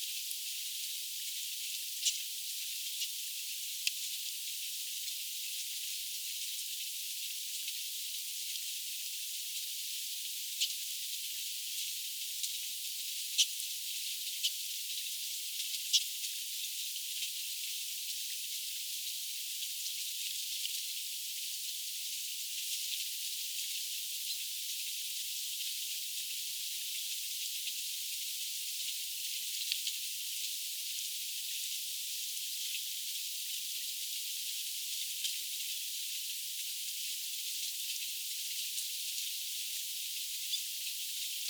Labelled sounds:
Black Siskin (Spinus atratus)